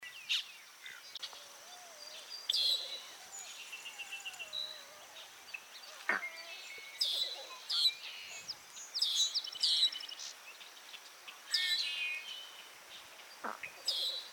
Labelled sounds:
Red-winged Blackbird (Agelaius phoeniceus)
- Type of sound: call
- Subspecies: neutralis
- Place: El Rosario, Baja California, Mexico
- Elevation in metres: 0
- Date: 2006-05-07 08:00